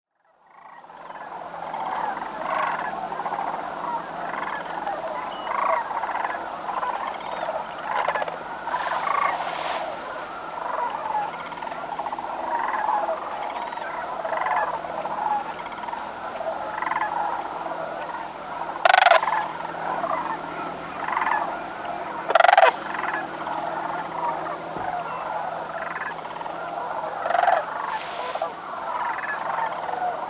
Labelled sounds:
Sandhill Crane (Antigone canadensis)
- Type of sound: call
- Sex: female, male
- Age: adult
- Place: Bosque del Apache WR, Socorro Co., New Mexico, United States
- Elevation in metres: 1400
- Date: 2021-01-14 8:16
- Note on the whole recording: natural vocalizations of about 500 cranes foraging in a field with other cranes flying in